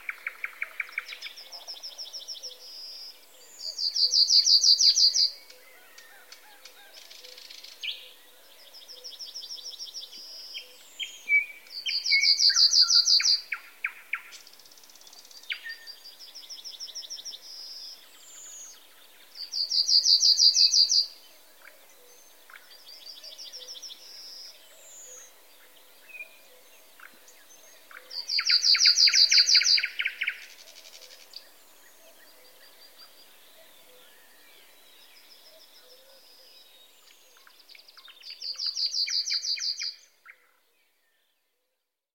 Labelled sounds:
Thrush Nightingale (Luscinia luscinia)
- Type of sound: song